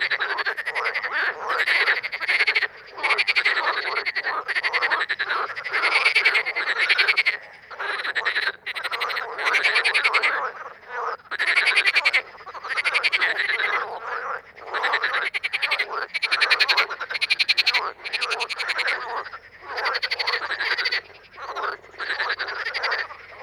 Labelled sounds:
Marsh Frog (Pelophylax ridibundus)
- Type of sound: advertisement call